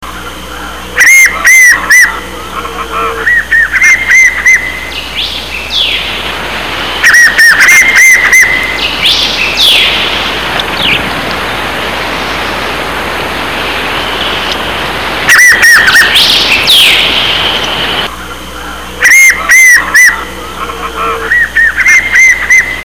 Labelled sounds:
Caatinga Puffbird (Nystalus maculatus)
- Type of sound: call
- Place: Estancia Mimosa, Bonito, Mato Grosso do Sul, Brazil
- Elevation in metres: 300
- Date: 2002-06-15 09:30